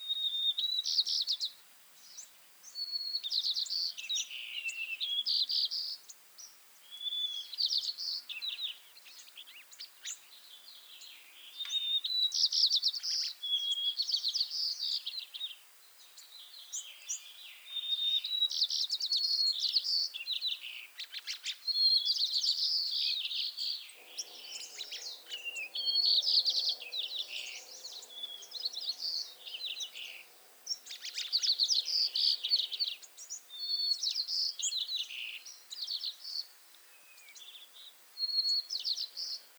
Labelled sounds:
White-crowned Sparrow (Zonotrichia leucophrys)
- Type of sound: song